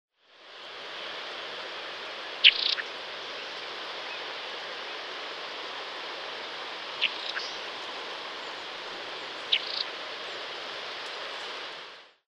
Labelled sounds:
Croaking Cisticola (Cisticola natalensis)
- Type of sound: song
- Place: Kasanka National Park, Northern Province, Zambia
- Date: 2016-09-22 08:00